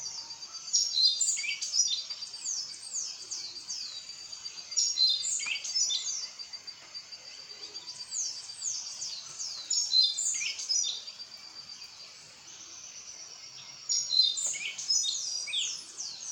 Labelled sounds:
Orange-billed Nightingale-Thrush (Catharus aurantiirostris)
- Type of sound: song